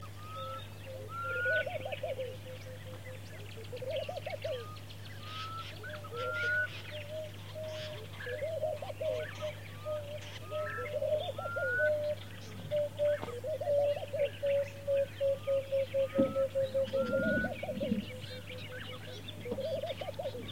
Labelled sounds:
Black Cuckoo (Cuculus clamosus)
- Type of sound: song
- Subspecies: clamosus
- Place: Usambara foothills, Mtae, Tanzania
- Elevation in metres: 700
- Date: 2011-12-01 07:00
- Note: Thanks to David Moyer for great help with the ID